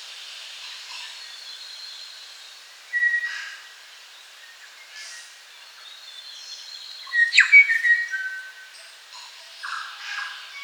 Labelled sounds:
New Zealand Bellbird (Anthornis melanura)
- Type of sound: song